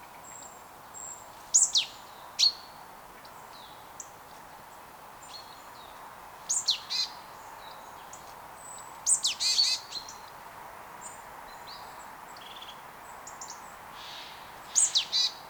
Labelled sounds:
Marsh Tit (Poecile palustris)
- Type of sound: call